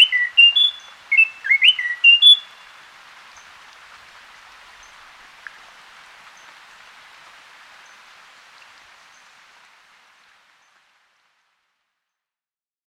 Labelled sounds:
Munchique Wood Wren (Henicorhina negreti)
- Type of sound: song